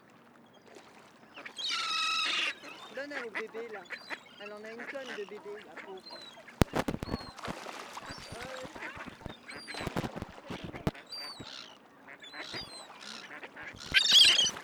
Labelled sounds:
Lesser Black-backed Gull (Larus fuscus)
- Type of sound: call
- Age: juvenile
- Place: Reykjavík, Capital Region, Iceland
- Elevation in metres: 40
- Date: 2018-08-17 07:30